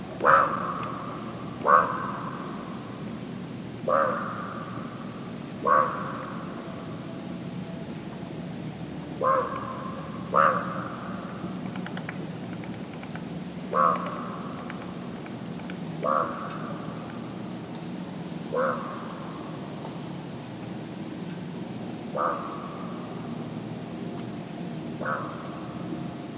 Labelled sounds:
Northern Raven (Corvus corax)
- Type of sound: call
- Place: Ithiel Gordon Road, Mount Vernon, Kennebec County, Maine, United States
- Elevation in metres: 150
- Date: 2021-01-01 11:15
- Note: Recorded at a range of roughly 70 meters using a Sennheiser ME67 and a Sony PCM-M10. Edits: trimmed and normalized to - 3dB